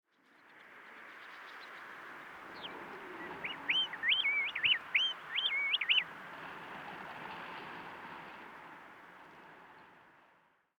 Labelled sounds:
Pacific Golden Plover (Pluvialis fulva)
- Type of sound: song
- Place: Nome, Nome Census Area, Alaska, United States
- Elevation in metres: 0
- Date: 2017-06-07 10:31